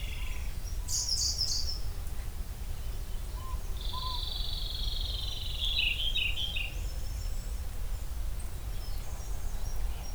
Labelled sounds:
Siberian Blue Robin (Larvivora cyane)
- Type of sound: song